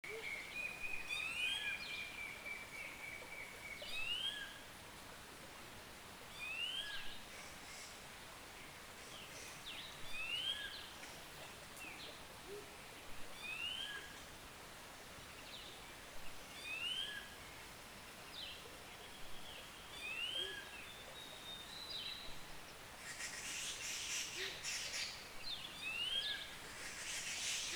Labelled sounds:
Ecuadorian Thrush (Turdus maculirostris)
- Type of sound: call
- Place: Loja, Ecuador
- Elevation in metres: 480
- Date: 2013-10-23 09:00